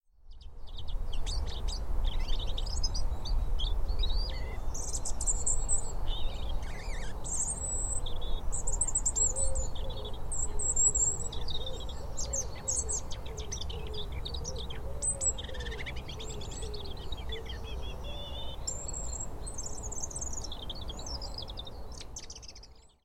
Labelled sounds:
European Robin (Erithacus rubecula)
- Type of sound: song
- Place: Aghalee, Lisburn, Northern Ireland, United Kingdom
- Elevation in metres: 40
- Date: 2014-03-14 08:30
- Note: Robins occasional sing fast and intensely at a low volume. Other distinguishing characteristics of the practice include a lack of spacing between phrases. The function of the broadcast has been shoehorned under the heading 'subsong'. In THE BIRDS OF THE WESTERN PALEARCTIC (vol. 5) it states (pp 611): 'Subsong, given by both sexes in a variety of circumstances, is a subdued, complex and rambling warble containing discordant notes. Structurally more variable than full song and phrases not always apparent; when present, successive phrases often differ greatly in length (most 1 to 5 seconds). Mimicry more obvious than in full song.' I would agree with most of that. The attached clip was made in early spring (mid March) and two Robins were sitting relaxed within the bottom of a wide hawthorn hedge. The weather had been showery with rain squalls. The birds were probably taking the equivalent of a time out. I was within about three metres of them. One began singing and kept singing over about roughly 20 minutes (with occasional breaks). Had I not been close, I would not have heard the sound at a range of, say, more than 20 metres. Was the songster a male serenading a female? I have no idea. Of course, the songster might even have been the female. On the clip, there is, to my mind, a striking piece of mimickry. In it the Robin goes from an imitation of a singing male Blackcap straight into notes of Great Tit (the fast, piston-like 'pink pink' that Great Tit seems to copy from Chaffinch). The Blackcap impersonation is at 0:13 (best in the fourteenth second); the Great Tit double note is at 0:15. For more discussion about 'subsong' you may like to listen to another recording and read the accompanying comments at XC329370